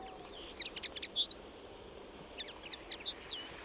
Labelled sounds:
Common Linnet (Linaria cannabina)
- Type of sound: call
- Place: ميسور, Province de Boulemane, Fès-Meknès, Morocco
- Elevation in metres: 850
- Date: 2019-01-04 09:00